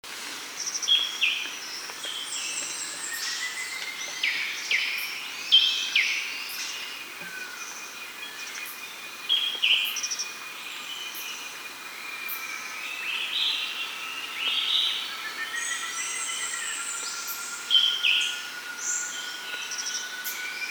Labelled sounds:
Ferruginous Antbird (Drymophila ferruginea)